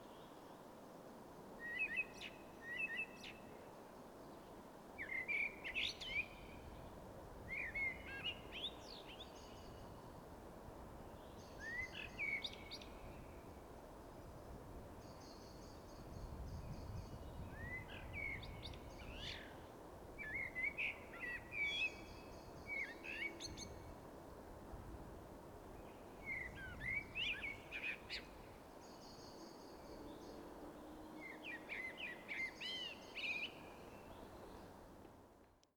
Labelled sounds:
Common Blackbird (Turdus merula)
- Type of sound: song